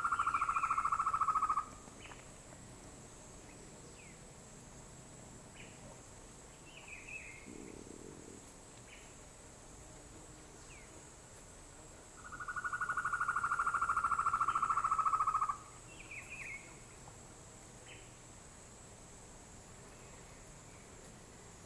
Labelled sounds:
Masked Antpitta (Hylopezus auricularis)
- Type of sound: song